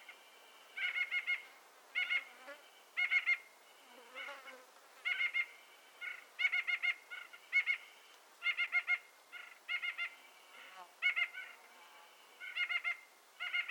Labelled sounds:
White-breasted Nuthatch (Sitta carolinensis)
- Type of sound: call